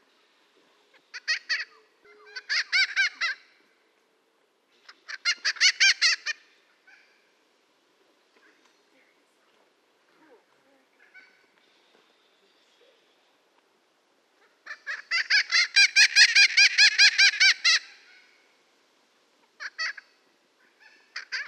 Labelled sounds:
Thick-billed Parrot (Rhynchopsitta pachyrhyncha)
- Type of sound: call